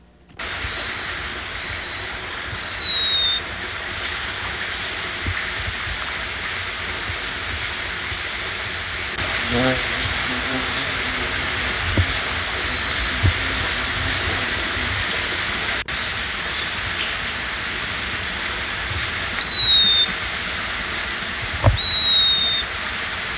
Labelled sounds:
Semicollared Puffbird (Malacoptila semicincta)
- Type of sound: call
- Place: Rio Tambopata, Dpto. Madre de Dios, Peru